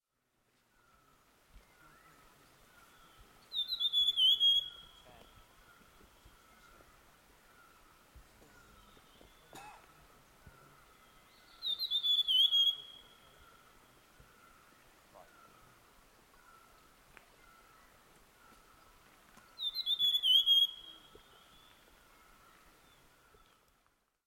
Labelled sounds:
Beautiful Sibia (Heterophasia pulchella)
- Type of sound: song
- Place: Eagles Nest Lama Camp, India
- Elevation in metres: 2200
- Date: 2015-04-05 15:30
- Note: Singing in still afternoon air from just below Lama Camp